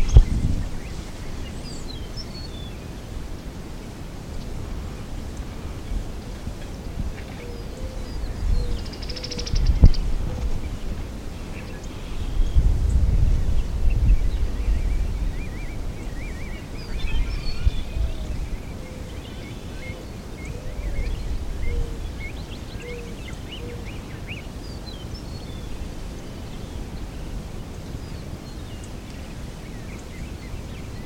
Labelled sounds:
White-eyed Vireo (Vireo griseus)
- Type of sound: song